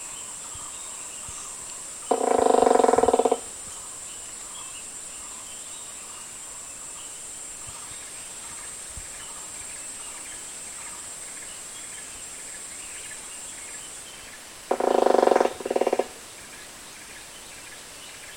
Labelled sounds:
Bamboo Woodpecker (Gecinulus viridis)
- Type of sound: drumming
- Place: Kaeng Krachan National Park, Km 30-32 past Panoenthung Campsite, Phetchaburi, Thailand
- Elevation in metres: 950
- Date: 2014-03-13 14:00
- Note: In bamboo grove next to road